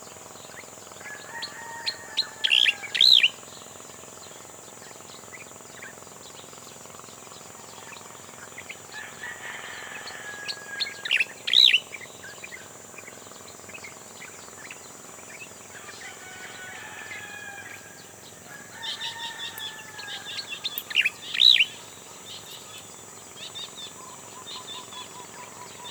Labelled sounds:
Striated Grassbird (Megalurus palustris)
- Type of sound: song